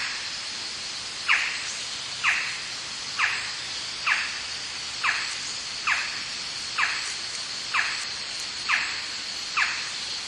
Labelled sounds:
Barred Forest Falcon (Micrastur ruficollis)
- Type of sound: call